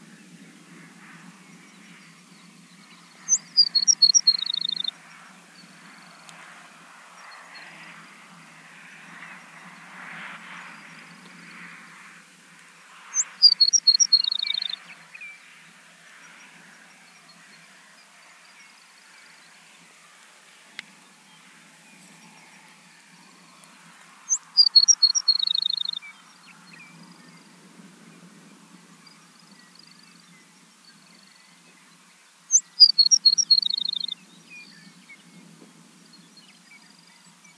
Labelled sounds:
Baird's Sparrow (Centronyx bairdii)
- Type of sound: song